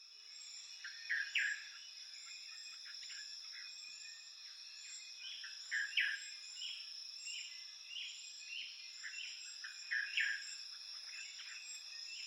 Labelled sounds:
White-bearded Greenbul (Criniger ndussumensis)
- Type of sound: song
- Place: Forêt d'Ebogo, Nyong-et-So, Cameroon
- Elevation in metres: 650
- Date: 2015-10-18 06:30
- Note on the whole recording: Two birds together (presumably a pair), at least one singing in mid-storey at edge of forest at dawn, also soft calls heard. Same bird(s) as XC285399